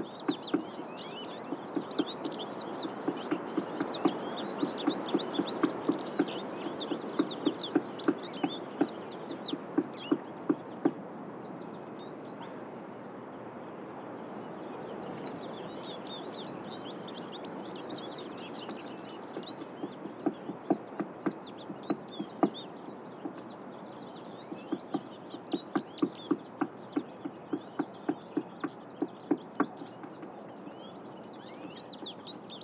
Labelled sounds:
Northern Flicker (Colaptes auratus)
- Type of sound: drumming
- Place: Arvada, Jefferson County, Colorado, United States
- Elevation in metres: 1700
- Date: 2016-04-23 15:30
- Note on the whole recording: Adult male recorded inside a redwood 2x6 nest box mounted on a 4x4 post about 12' above ground in a suburban back yard. Recorded with Sennheiser ME 66 mic pointed straight up at floor of nest box. Background American Goldfinch were in tree above nest box and at a seed feeder nearby